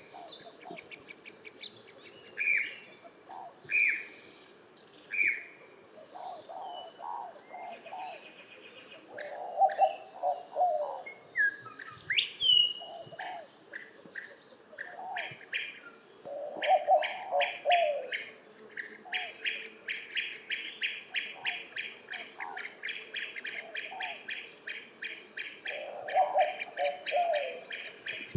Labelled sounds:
Inca Dove (Columbina inca)